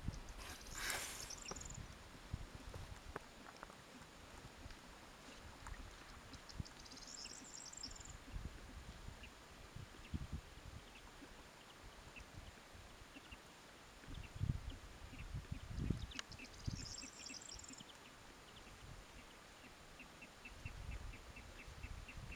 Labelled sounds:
Corn Bunting (Emberiza calandra)
- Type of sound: song